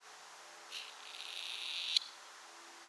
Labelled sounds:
Grey Partridge (Perdix perdix)
- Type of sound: song
- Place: Main-Kinzig-Kreis (near Hanau), Darmstadt, Hessen, Germany
- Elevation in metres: 140
- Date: 2019-02-15 20:00
- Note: high pass filter used, from mono recording